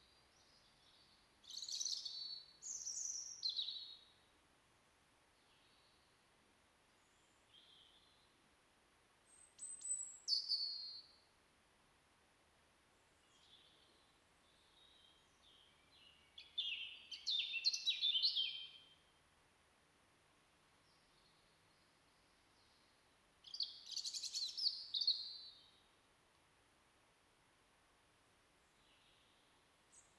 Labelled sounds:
European Robin (Erithacus rubecula)
- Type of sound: song